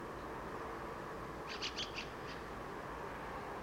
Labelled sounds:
Ring Ouzel (Turdus torquatus)
- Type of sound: nocturnal flight call
- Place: Wendlohstraße (near Hamburg), Hamburg, Germany
- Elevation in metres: 10
- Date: 2021-04-24 02:00